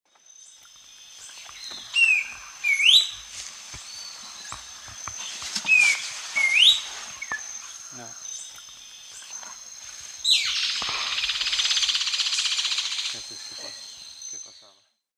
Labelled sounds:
Varzea Schiffornis (Schiffornis major)
- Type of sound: alarm call, song
- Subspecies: major
- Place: Sucumbíos: Cuyabeno Faunistic Reserve, Ecuador
- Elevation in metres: 210